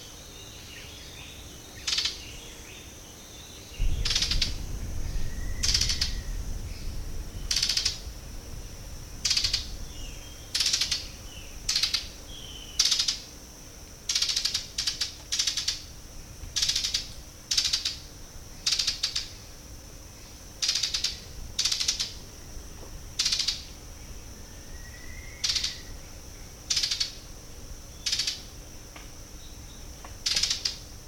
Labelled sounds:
White-breasted Wood Wren (Henicorhina leucosticta)
- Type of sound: call